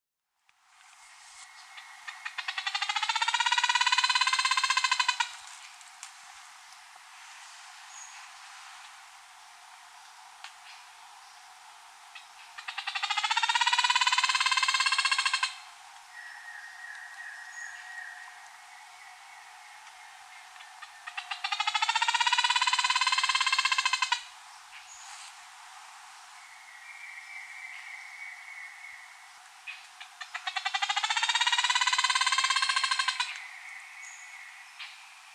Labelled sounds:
Peruvian Recurvebill (Syndactyla ucayalae)
- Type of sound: song
- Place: Manu lowlands, Madre de Dios, Peru
- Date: 2009-07-25 13:00
- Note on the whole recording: ID certainty 100%. (Archiv. tape 544 side A track 135 seq. A)